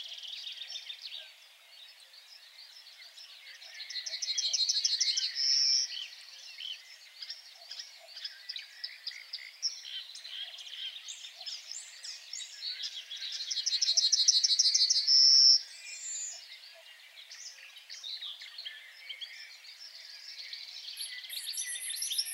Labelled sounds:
Yellowhammer (Emberiza citrinella)
- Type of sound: song